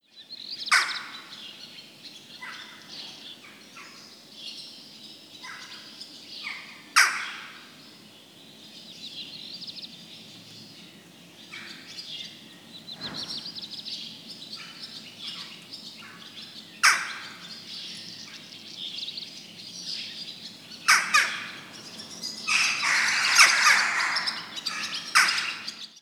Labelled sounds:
Western Jackdaw (Coloeus monedula)
- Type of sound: call
- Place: Cordes-sur-Ciel, Tarn, Occitanie, France
- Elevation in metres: 280
- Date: 2020-06-19 05:40